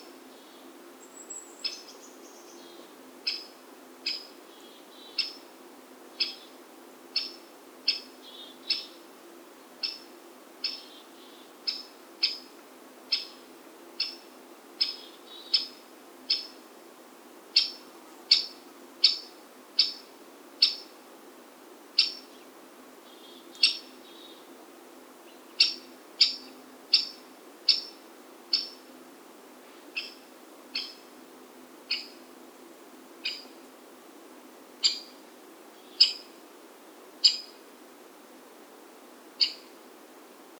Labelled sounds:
Great Spotted Woodpecker (Dendrocopos major)
- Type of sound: alarm call